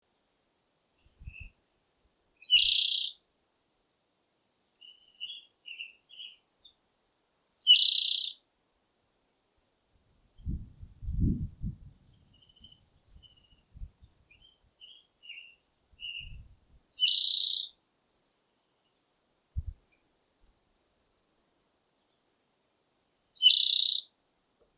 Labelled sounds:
Spotted Towhee (Pipilo maculatus)
- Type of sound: song
- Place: Geneva, Jefferson County, Oregon, United States
- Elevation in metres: 850
- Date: 2018-06-09 10:40